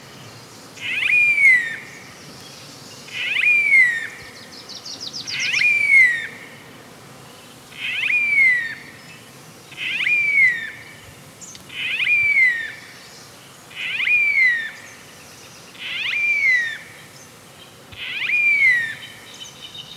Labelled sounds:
Chestnut-sided Shrike-Vireo (Vireolanius melitophrys)
- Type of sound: song
- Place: Cerro San Felipe (La Cumbre), Oaxaca, Mexico
- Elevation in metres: 2600
- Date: 2001-03-11 09:30
- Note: ID certainty 100%. (Archiv. tape 121 side A track 41 seq. B)